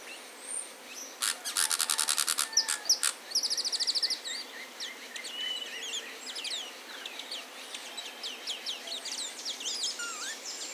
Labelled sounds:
Saffron Finch (Sicalis flaveola)
- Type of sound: song
- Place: Mana Dulce, Cundinamarca, Colombia
- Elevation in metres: 380
- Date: 2020-04-02 16:30